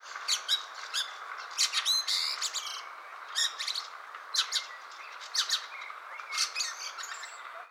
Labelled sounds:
Fieldfare (Turdus pilaris)
- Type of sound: song
- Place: Frankfurt am Main, Darmstadt, Hessen, Germany
- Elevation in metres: 130
- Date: 2020-04-06 19:00